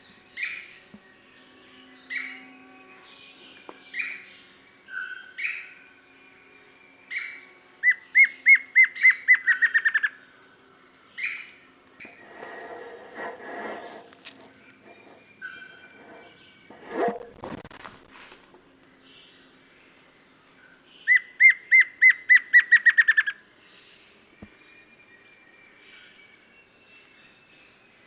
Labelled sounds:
Plain Antvireo (Dysithamnus mentalis)
- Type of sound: song